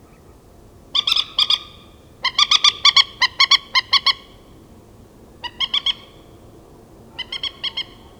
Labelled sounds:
Common Moorhen (Gallinula chloropus)
- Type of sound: nocturnal flight call
- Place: Bondues, Nord, Hauts-de-France, France
- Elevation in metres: 20
- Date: 2021-03-04 01:00